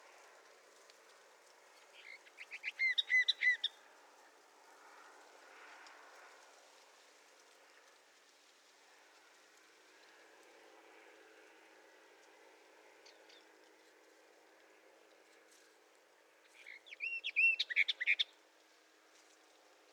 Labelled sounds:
Western Orphean Warbler (Curruca hortensis)
- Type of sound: song
- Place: Leucate, Aude, Languedoc-Roussillon, France
- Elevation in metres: 40
- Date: 2021-05-12 07:00